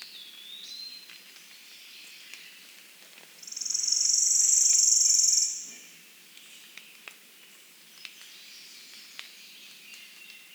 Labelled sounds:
Worm-eating Warbler (Helmitheros vermivorum)
- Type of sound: song